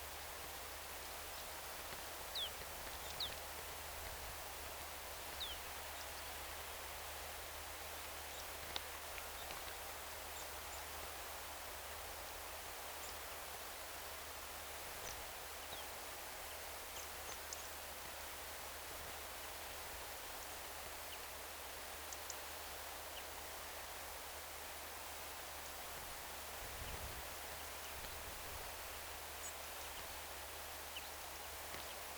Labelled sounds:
Snow Bunting (Plectrophenax nivalis)
- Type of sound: flight call